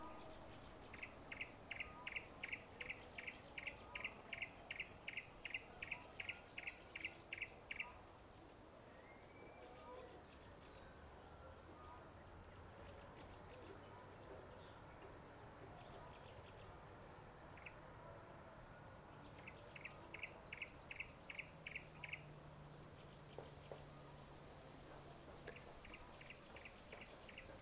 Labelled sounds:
Yellow-breasted Apalis (Apalis flavida)
- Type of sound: song
- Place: Thigiri Forest, Nairobi, Kenya
- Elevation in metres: 1700
- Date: 2013-05-19 12:00